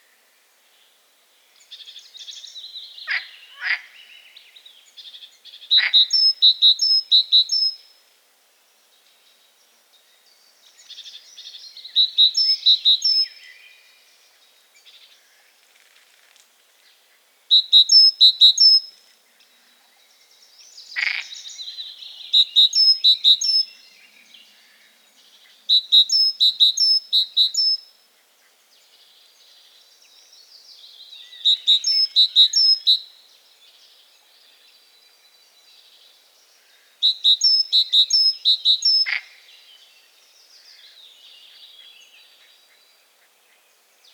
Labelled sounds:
Great Tit (Parus major)
- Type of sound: song